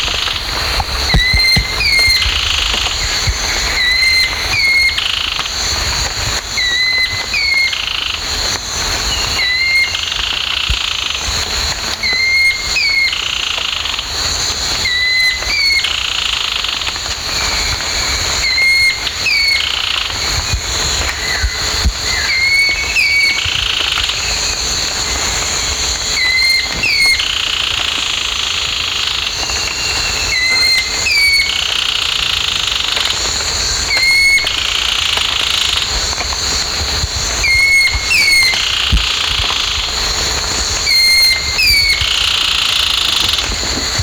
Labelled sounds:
Eastern Woodhaunter (Automolus subulatus)
- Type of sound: call
- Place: Kapawi Lodge, 170km SE Puyo, Pastaza Province, Ecuador
- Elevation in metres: 260
- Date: 2001-04-08 08:30
- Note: mid-height